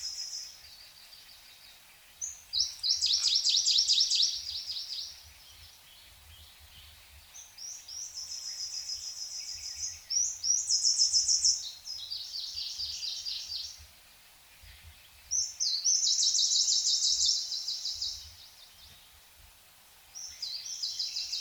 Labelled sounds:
Claudia's Leaf Warbler (Phylloscopus claudiae)
- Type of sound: song